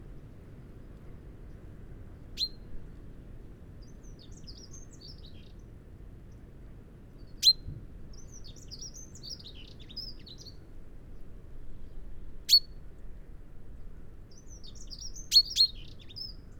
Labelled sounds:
Common Chaffinch (Fringilla coelebs)
- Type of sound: call, song
- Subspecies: coelebs
- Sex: male
- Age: adult
- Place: Ryedale District (near Helperthorpe), North Yorkshire, England, United Kingdom
- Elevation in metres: 80
- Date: 2020-03-15 07:53
- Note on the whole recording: Chaffinch call ... song ... parabolic with dpa 4060s to MIxPre3 ... not filtered ... background noise